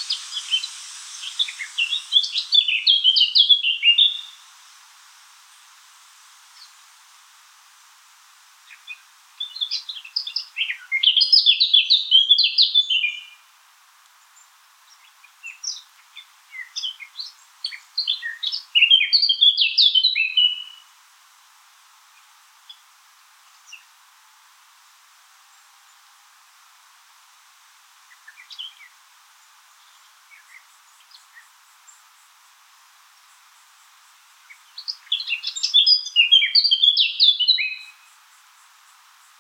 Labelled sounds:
Eurasian Blackcap (Sylvia atricapilla)
- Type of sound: song